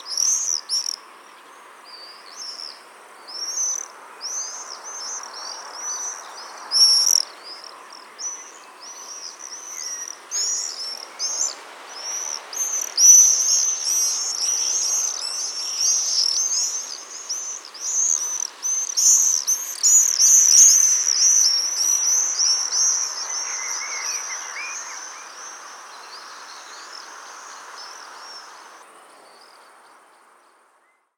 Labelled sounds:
Common Swift (Apus apus)